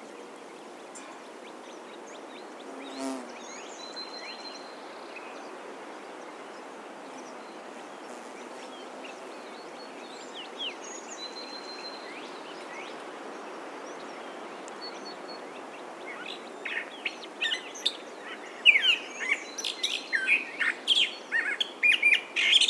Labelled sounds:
Long-billed Thrasher (Toxostoma longirostre)
- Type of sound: song